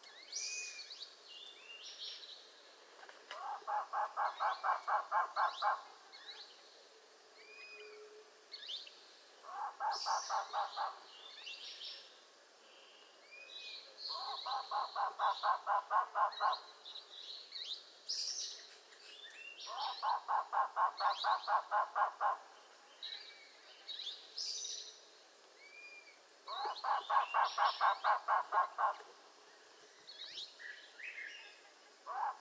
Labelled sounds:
Elegant Trogon (Trogon elegans)
- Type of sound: song